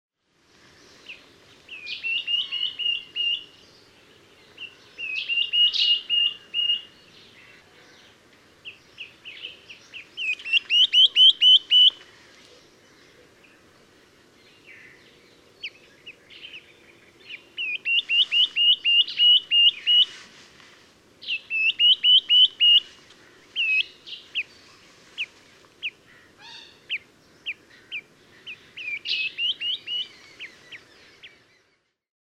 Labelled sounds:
Common Woodshrike (Tephrodornis pondicerianus)
- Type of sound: song
- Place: Keoladeo National Park, Bharatpur, Rajasthan, India
- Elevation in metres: 170
- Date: 2019-02-19 10:00